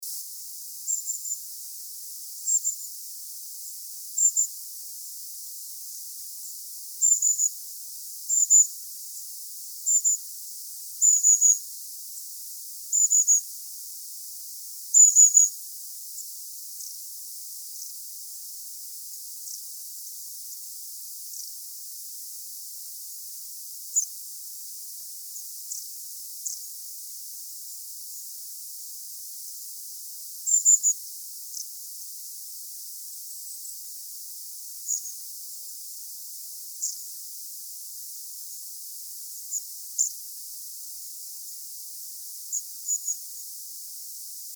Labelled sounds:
Long-tailed Tit (Aegithalos caudatus)
- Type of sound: alarm call, call
- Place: Augsburg, Siebentischwald, (Maglaue), Germany
- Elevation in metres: 500
- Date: 2015-10-24 09:00